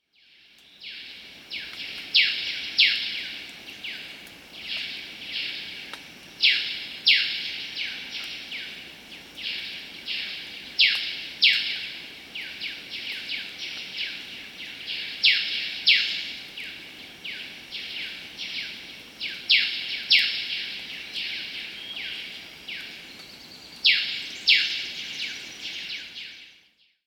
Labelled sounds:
Eastern Yellow Robin (Eopsaltria australis)
- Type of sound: call
- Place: Dharug National Park (near Gunderman), New South Wales, Australia
- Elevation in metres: 220
- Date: 2013-11-09 04:00
- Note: Pre-dawn calls